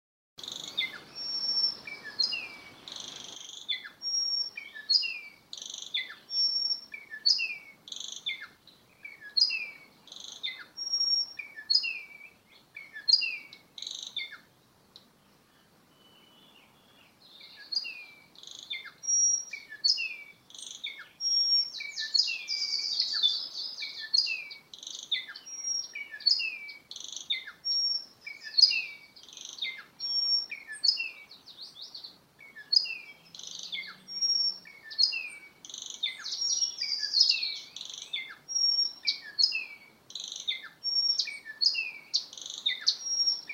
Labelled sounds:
Black Catbird (Melanoptila glabrirostris)
- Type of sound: song
- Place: San Miguel, Cozumel, Quintana Roo, Mexico
- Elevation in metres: 10
- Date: 2015-05-01 09:00